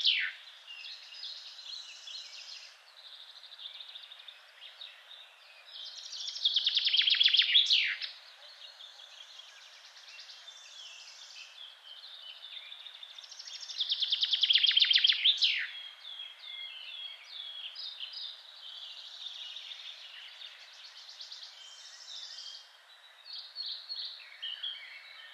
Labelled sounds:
Common Chaffinch (Fringilla coelebs)
- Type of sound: song